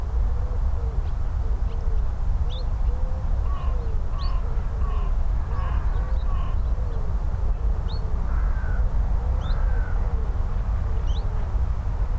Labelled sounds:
Common Chiffchaff (Phylloscopus collybita)
- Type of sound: call
- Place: Chaudfontaine, Liège, Wallonie, Belgium
- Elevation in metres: 100
- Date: 2023-08-14 09:30